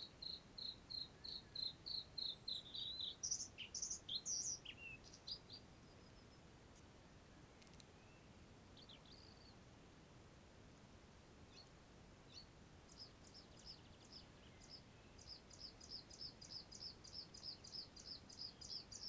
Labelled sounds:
Bluethroat (Luscinia svecica)
- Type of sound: song